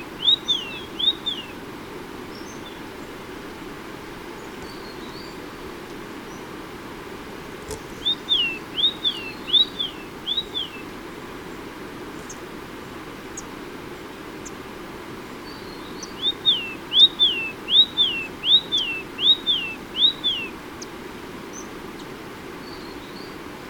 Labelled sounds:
Green-backed Tit (Parus monticolus)
- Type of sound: song